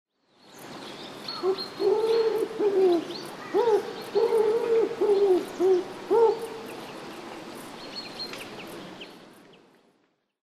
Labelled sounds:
Common Wood Pigeon (Columba palumbus)
- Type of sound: subsong
- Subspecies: palumbus
- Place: Poland
- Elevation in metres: 110
- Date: 2020-09-20 18:30